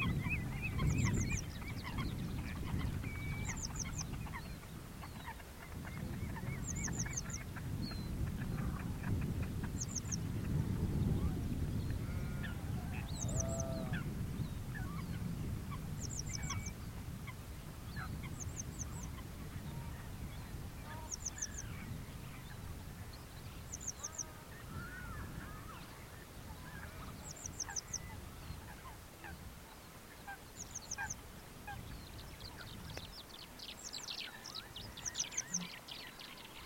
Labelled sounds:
Eastern Yellow Wagtail (Motacilla tschutschensis)